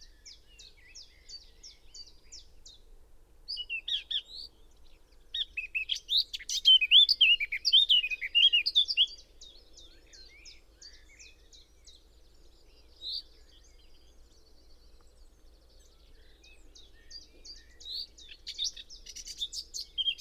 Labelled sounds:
Eurasian Blackcap (Sylvia atricapilla)
- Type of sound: song